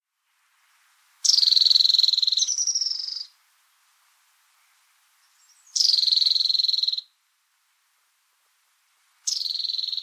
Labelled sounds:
Namaqua Warbler (Phragmacia substriata)
- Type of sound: duet, song
- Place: Traka, Willowmore district, Eastern Cape, South Africa
- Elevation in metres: 900
- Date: 2017-09-14 07:41
- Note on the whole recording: Pair calling from Acacia and reed-lined dry river bed